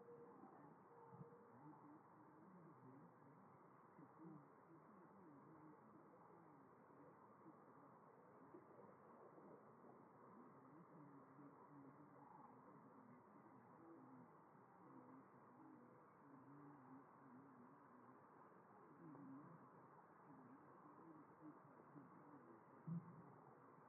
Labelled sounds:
Great Horned Owl (Bubo virginianus)